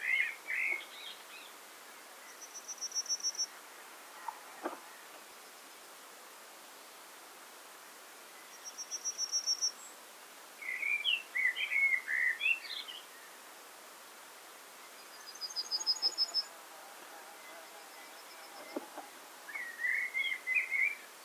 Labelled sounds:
Common Blackbird (Turdus merula)
- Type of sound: song